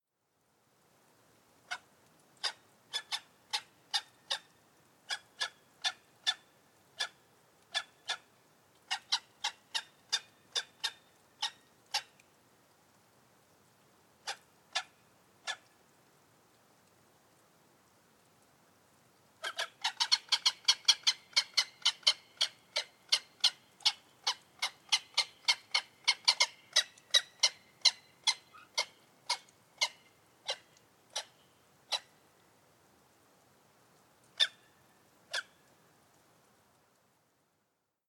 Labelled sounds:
Gyrfalcon (Falco rusticolus)
- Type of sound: call
- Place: Lycksele Municipality, Västerbottens län, Sweden
- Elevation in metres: 220
- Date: 2022-03-14 17:30